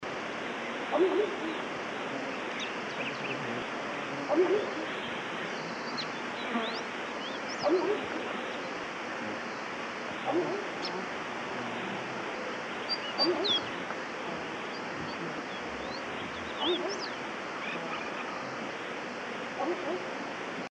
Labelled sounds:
Horned Screamer (Anhima cornuta)
- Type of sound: call
- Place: Igarapé do Franquinho, Ilha do Bailique, Arquipélago do Bailique, Macapá, Amapá, Brazil
- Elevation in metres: 10
- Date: 1996-11-16 9:21